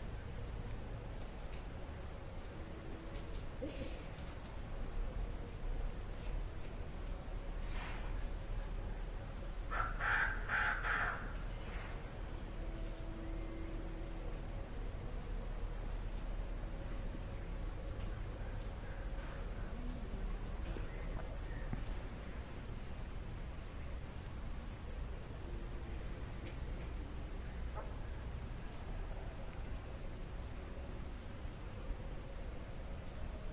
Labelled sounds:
Koklass Pheasant (Pucrasia macrolopha)
- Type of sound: call